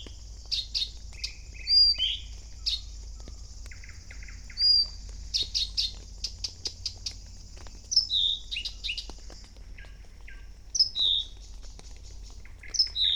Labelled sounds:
Blyth's Reed Warbler (Acrocephalus dumetorum)
- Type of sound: song